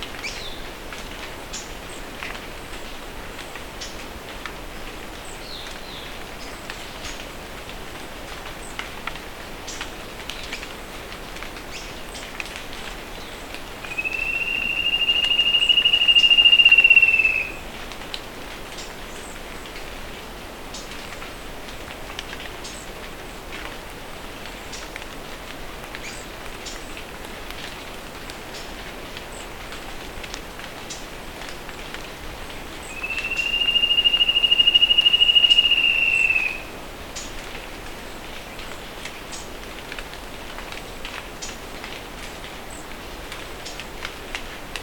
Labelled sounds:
Spot-backed Antshrike (Hypoedaleus guttatus)
- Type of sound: song